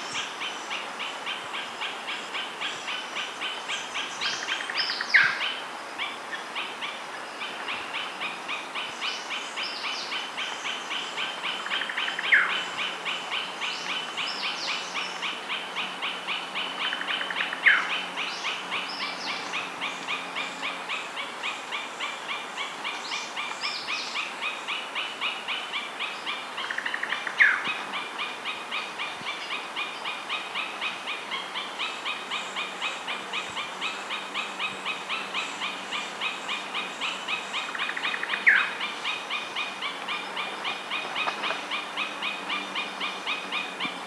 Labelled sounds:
Plain-winged Woodcreeper (Dendrocincla turdina)